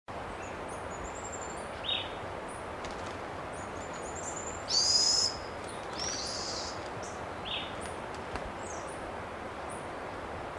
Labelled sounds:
White-banded Tyrannulet (Mecocerculus stictopterus)
- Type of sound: song
- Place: Bosque Cachil, Peru
- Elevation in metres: 2500
- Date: 2010-07-09 07:55